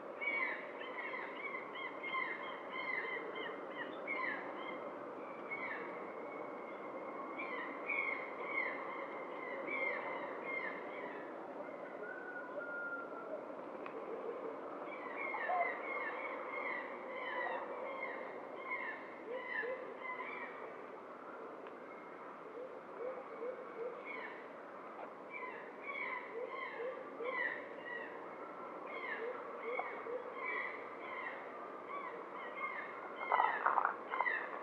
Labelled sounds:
Blue-capped Motmot (Momotus coeruliceps)